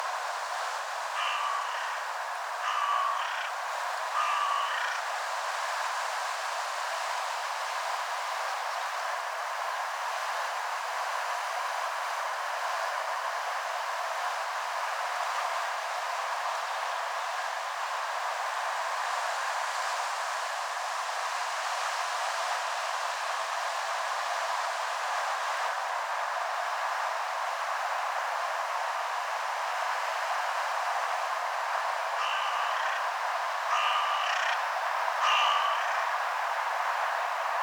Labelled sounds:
Carrion Crow (Corvus corone)
- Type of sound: song
- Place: Baikal Ringing Station, Tankhoy, Irkutsk, Russian Federation
- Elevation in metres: 440
- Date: 2018-06-07 05:08